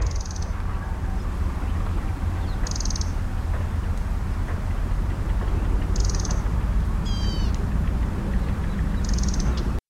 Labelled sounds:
Red-breasted Flycatcher (Ficedula parva)
- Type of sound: call
- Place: Rewari, India
- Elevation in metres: 20
- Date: 2011-12-21 12:10